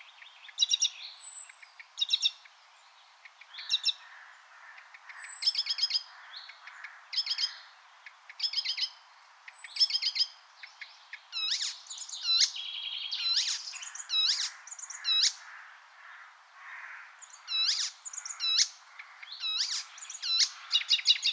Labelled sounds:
Icterine Warbler (Hippolais icterina)
- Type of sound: song